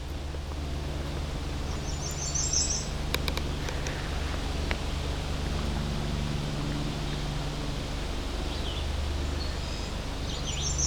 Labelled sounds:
American Redstart (Setophaga ruticilla)
- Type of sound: song